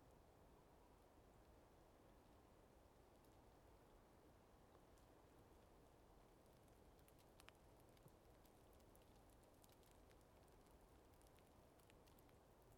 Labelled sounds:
Tawny Owl (Strix aluco)
- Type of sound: call